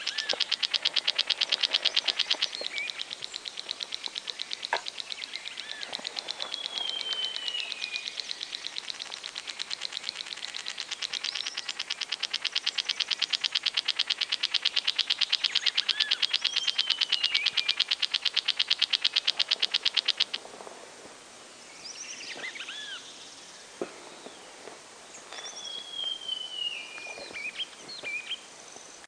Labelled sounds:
Brown Bush Warbler (Locustella luteoventris)
- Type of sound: song